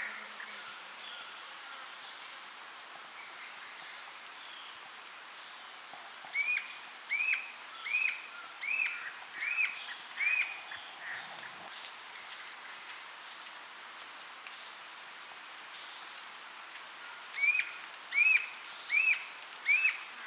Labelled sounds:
Sclater's Antwren (Myrmotherula sclateri)
- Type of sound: song